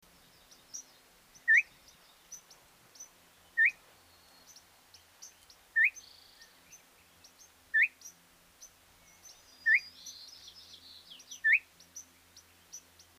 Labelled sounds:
Swainson's Thrush (Catharus ustulatus)
- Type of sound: call
- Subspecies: ustulatus
- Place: Victoria powerlines, Saanich, British Columbia, Canada
- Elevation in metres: 70
- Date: 2019-05-26 10:45